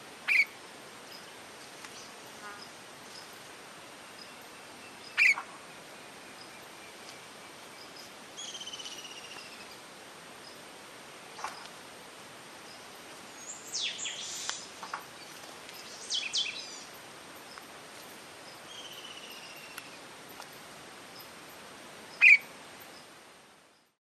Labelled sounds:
White-edged Oriole (Icterus graceannae)
- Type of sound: song